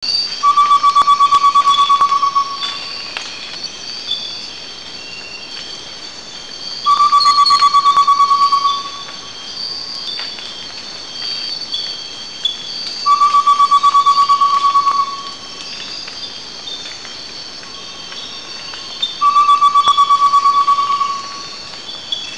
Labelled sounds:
Amazonian Pygmy Owl (Glaucidium hardyi)
- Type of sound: song
- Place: Sudadero, N of Puerto Maldonado (Madre de Dios), Peru
- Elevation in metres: 250
- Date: 2008-07-20 04:30